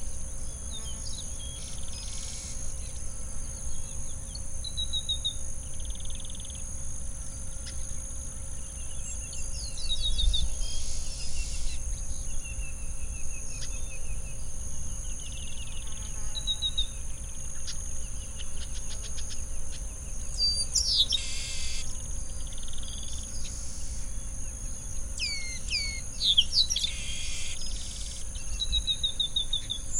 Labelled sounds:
Grey-breasted Crake (Laterallus exilis)
- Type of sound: call